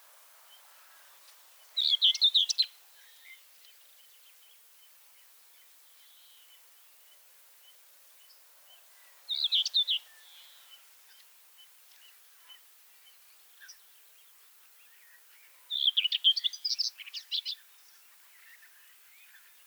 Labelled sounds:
Common Whitethroat (Curruca communis)
- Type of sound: song